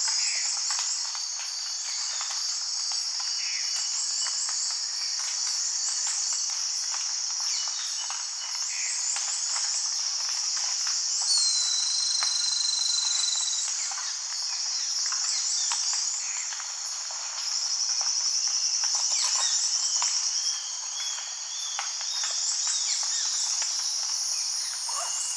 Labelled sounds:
White-chested Puffbird (Malacoptila fusca)
- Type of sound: song